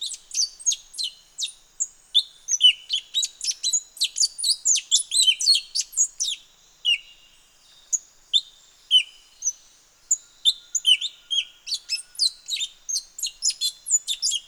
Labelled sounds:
Orange-throated Tanager (Wetmorethraupis sterrhopteron)